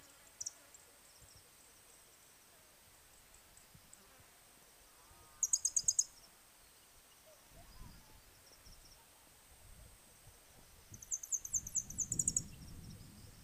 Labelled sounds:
Red Fody (Foudia madagascariensis)
- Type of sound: song
- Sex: male
- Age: adult
- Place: Belobaka (near Amparihimahitsy), Mahajanga II, Boeny, Madagascar
- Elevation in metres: 10
- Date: 2024-02-21 07:30